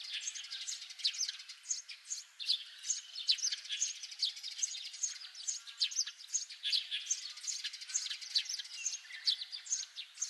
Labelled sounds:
Eurasian Tree Sparrow (Passer montanus)